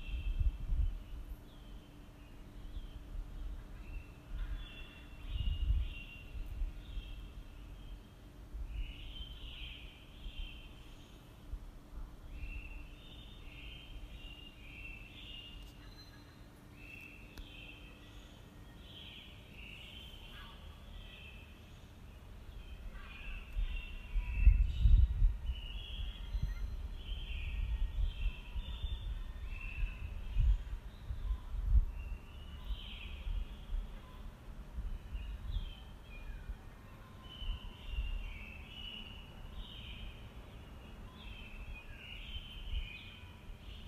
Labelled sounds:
Austral Thrush (Turdus falcklandii)